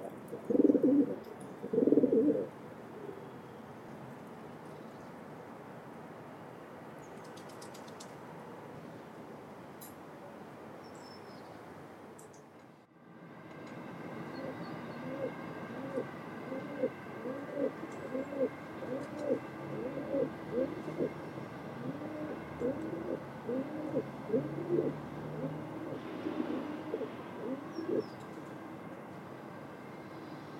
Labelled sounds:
Rock Dove (Columba livia)